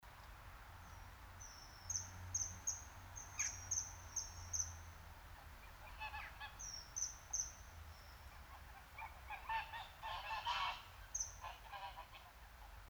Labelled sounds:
Common Kingfisher (Alcedo atthis)
- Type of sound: call, flight call
- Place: Córdoba, Córdoba, Andalucía, Spain
- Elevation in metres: 90
- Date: 2018-01-01